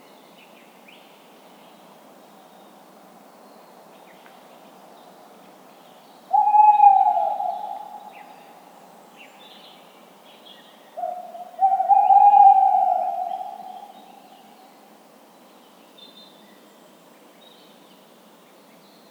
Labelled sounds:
Tawny Owl (Strix aluco)
- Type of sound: song